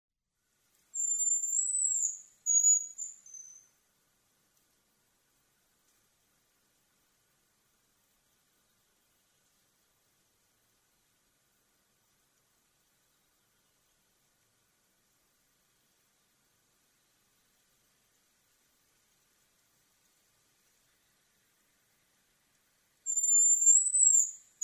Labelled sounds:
Hazel Grouse (Tetrastes bonasia)
- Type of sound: song
- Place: Fiby Urskog, Uppland, Sweden
- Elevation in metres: 50
- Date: 2011-04-10 13:05
- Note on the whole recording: Same bird as XC83700. After playback